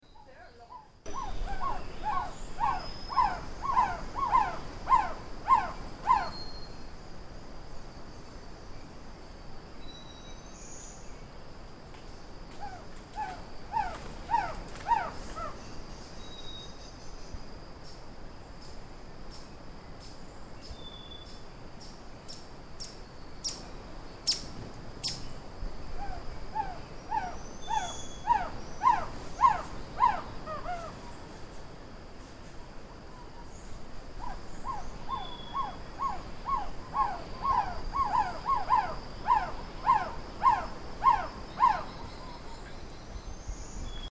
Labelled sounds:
Choco Trogon (Trogon comptus)
- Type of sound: song
- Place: Un Poco del Choco, Pichincha, Ecuador
- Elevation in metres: 1700
- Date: 2012-12-09 07:30